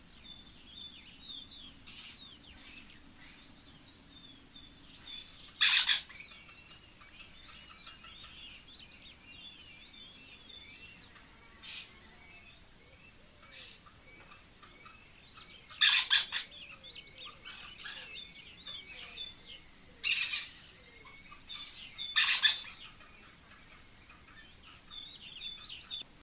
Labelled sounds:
Lesser Kestrel (Falco naumanni)